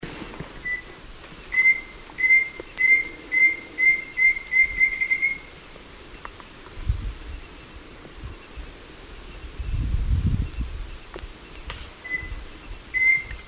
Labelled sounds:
Chestnut-naped Antpitta (Grallaria nuchalis)
- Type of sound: song
- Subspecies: nuchalis
- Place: Azuay: Arenales, right bank of Río Paute, Ecuador
- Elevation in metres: 2350
- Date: 1993-02-12